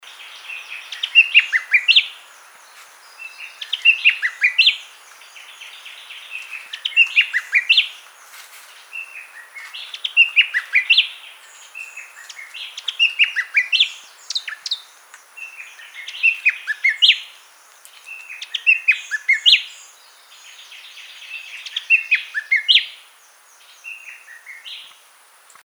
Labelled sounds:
Archbold's Newtonia (Newtonia archboldi)
- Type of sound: song
- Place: Andohahela National Park, Mangatsiaka area, Madagascar
- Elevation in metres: 80
- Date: 2012-11-04